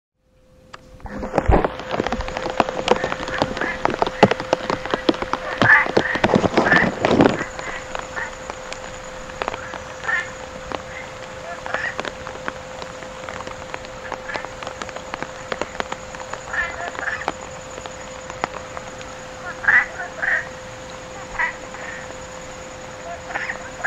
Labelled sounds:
Rocket Treefrog (Boana lanciformis)
- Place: Los Rios, Montalvo, Ecuador
- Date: 1983-04-21 21:43
- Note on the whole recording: ID by Hoogmoed: Hyla lanciformis